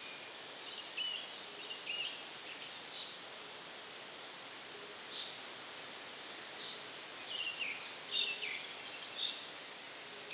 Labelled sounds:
Wood Warbler (Phylloscopus sibilatrix)
- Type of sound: song